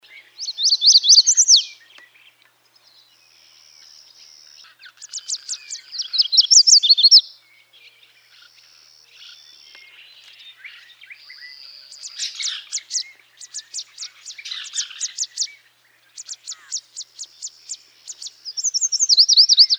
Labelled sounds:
American Yellow Warbler (Setophaga aestiva)
- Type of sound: call, song
- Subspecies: aestiva
- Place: Old Post No. 43 (near Fir Mountain), Division No. 3, Saskatchewan, Canada
- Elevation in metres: 850
- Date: 2014-06-08 06:58
- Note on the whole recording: intervals shortened twice because I messed it up